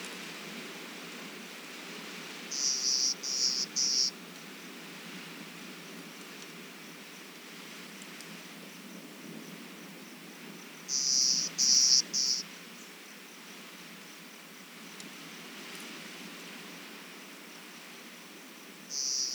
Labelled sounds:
Clay-colored Sparrow (Spizella pallida)
- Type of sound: song